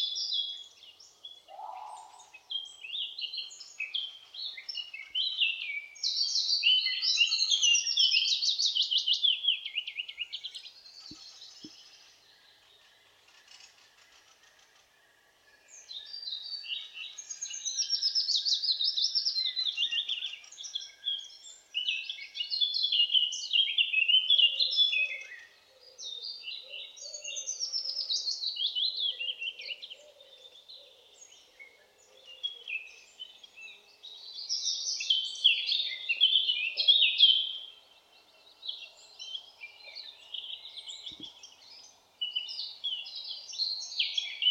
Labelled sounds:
Eurasian Blackcap (Sylvia atricapilla)
- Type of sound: song